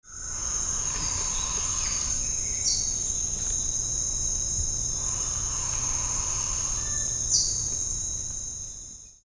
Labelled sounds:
Ochre-breasted Catbird (Ailuroedus stonii)
- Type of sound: call
- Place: Carrington Headwaters, Western Province, Papua New Guinea
- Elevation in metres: 950
- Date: 2008-02-21 17:45